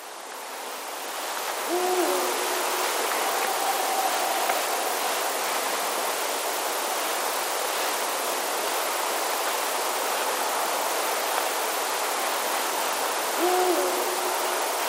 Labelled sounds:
Eurasian Eagle-Owl (Bubo bubo)
- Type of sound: song
- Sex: male
- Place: Cuxhaven (near Beverstedt), Niedersachsen, Germany
- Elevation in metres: 10
- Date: 2018-02-19 21:30
- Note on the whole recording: High pass filter was used. Singing male in a wood near to a former sand mining place